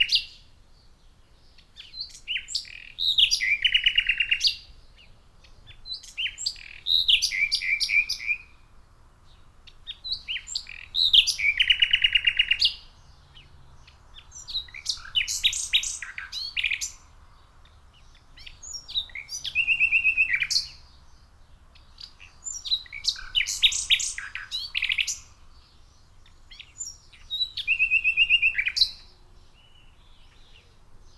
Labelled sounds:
Common Nightingale (Luscinia megarhynchos)
- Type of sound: song